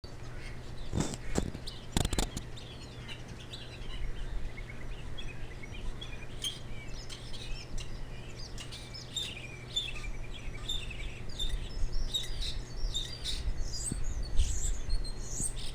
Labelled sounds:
Common Starling (Sturnus vulgaris)
- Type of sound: song
- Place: Donske, Ukraine
- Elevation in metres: 280
- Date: 2018-04-15 14:00